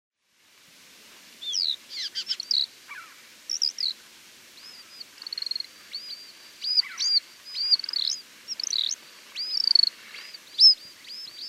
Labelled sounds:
Ground Tit (Pseudopodoces humilis)